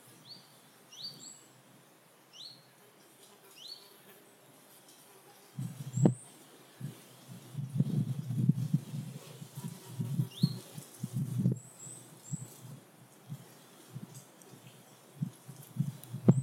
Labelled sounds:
Common Chiffchaff (Phylloscopus collybita)
- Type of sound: call